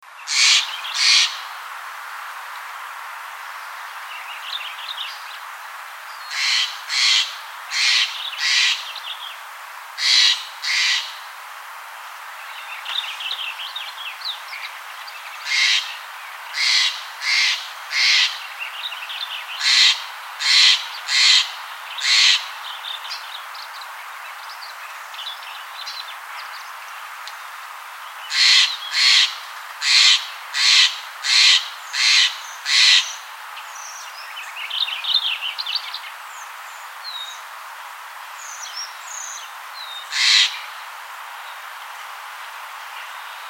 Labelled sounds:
Steller's Jay (Cyanocitta stelleri)
- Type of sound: call
- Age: adult
- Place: 2310 North Wygant Street, North Portland, Multnomah County, Oregon, United States
- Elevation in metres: 60
- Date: 2019-04-27 07:46
- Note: Female purple finch singing in the background